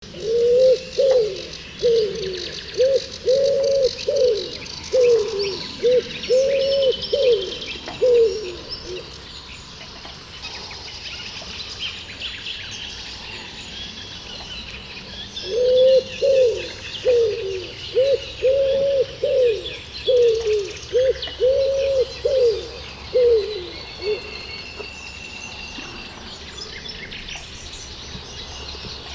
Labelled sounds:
Common Wood Pigeon (Columba palumbus)
- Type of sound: song
- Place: Migné, Indre, Centre, France
- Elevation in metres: 100
- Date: 2013-06-11 08:30